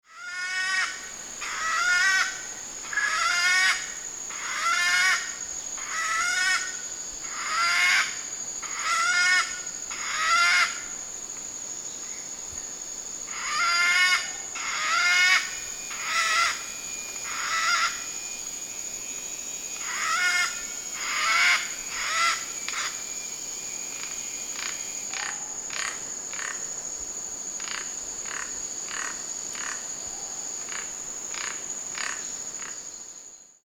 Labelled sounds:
Guianan Toucanet (Selenidera piperivora)
- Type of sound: call, bill noise
- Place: Mont Itoupé, French Guiana
- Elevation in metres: 850
- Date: 2010-10-03